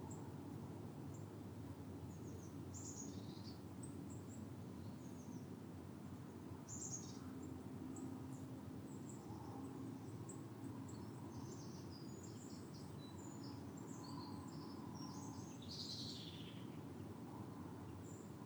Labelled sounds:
Eurasian Blue Tit (Cyanistes caeruleus)
- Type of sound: call